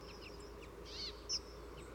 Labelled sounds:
Brambling (Fringilla montifringilla)
- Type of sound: flight call
- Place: Carneville, Manche, Normandie, France
- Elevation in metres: 80
- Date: 2020-11-05 10:00
- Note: Two kinds of flight call